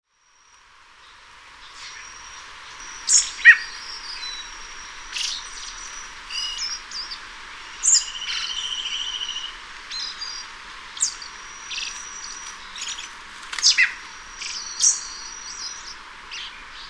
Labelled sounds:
Island Thrush (Turdus poliocephalus)
- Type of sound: call, subsong
- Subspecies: layardi
- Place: FEA Tower Trail, Colo y Suva, Viti Levu, Fiji
- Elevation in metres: 280
- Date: 2012-06-23 11:04
- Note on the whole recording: steady stream of subsong mixed with calls..Recording equipment: Telinga pro 7 stereo dat mic, sound devices 702